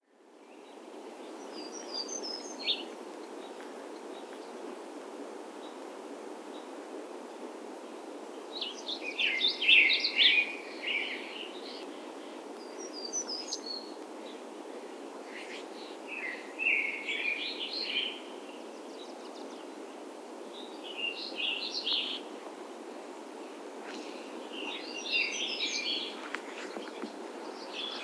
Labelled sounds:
Hermit Warbler (Setophaga occidentalis)
- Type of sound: song
- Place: Haskell Peak Road, Tahoe National Forest (near Calpine), Sierra, California, United States
- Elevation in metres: 2100
- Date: 2013-06-14 10:21
- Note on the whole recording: edited out loud noises to nomalize song